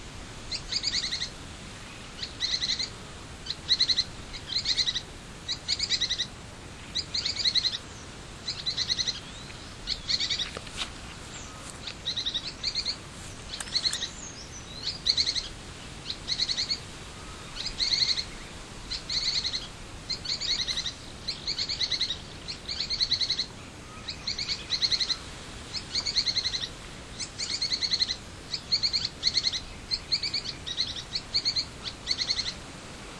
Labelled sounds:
Spix's Spinetail (Synallaxis spixi)
- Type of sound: song
- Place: Estrada do Balneário, PARNA Lagoa do Peixe, Mostardas, Rio Grande do Sul, Brazil
- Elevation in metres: 0
- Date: 2013-10-24 09:00